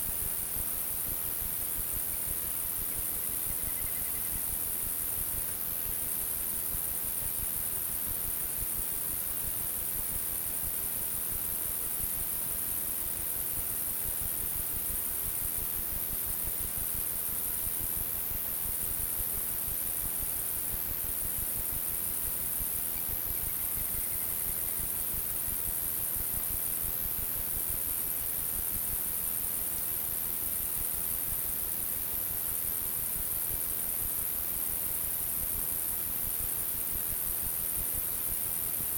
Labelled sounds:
Little Grebe (Tachybaptus ruficollis)
- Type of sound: nocturnal flight call
- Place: Albussac, Corrèze, Nouvelle-Aquitaine, France
- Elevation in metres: 440
- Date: 2020-07-23 00:17